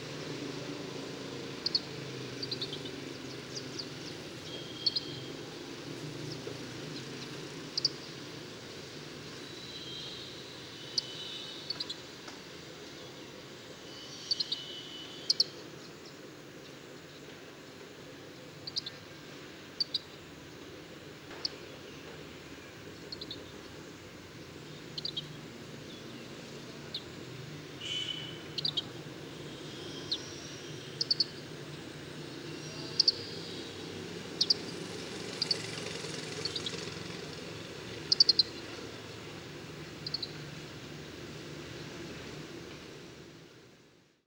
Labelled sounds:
Vietnamese Greenfinch (Chloris monguilloti)
- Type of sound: call